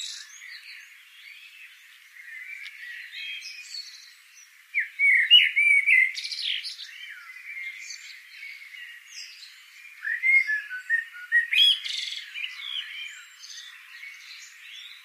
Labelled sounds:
Common Blackbird (Turdus merula)
- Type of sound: song